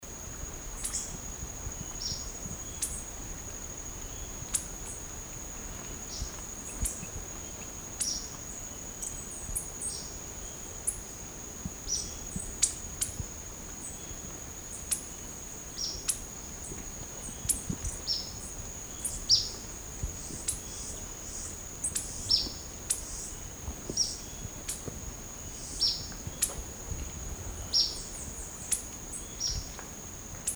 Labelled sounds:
Yellow-throated Bush Tanager (Chlorospingus flavigularis)
- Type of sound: call
- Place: 2.7km E Alto Tambo, Esmeraldas, Ecuador
- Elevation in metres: 890
- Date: 1997-07-28 09:50
- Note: Calls from birds in a canopy mixed flock low along treefall gap edge. Bird had a pale eye. Traveled in pairs